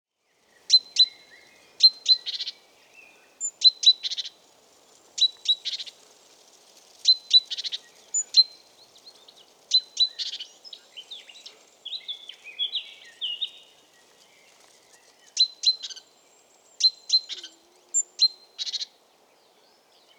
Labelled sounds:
Great Tit (Parus major)
- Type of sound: call
- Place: Belvis, Aude, Occitanie, France
- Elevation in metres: 1000
- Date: 2023-04-09 13:10